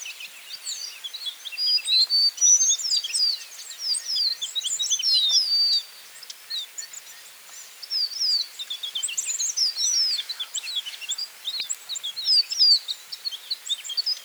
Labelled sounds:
Southern Citril (Crithagra hyposticta)
- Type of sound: song